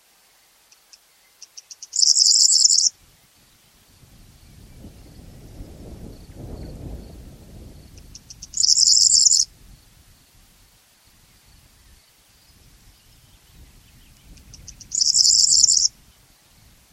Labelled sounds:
Corn Bunting (Emberiza calandra)
- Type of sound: song